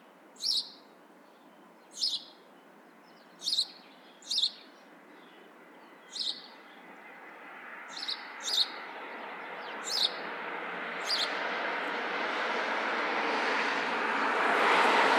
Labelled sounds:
House Sparrow (Passer domesticus)
- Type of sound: call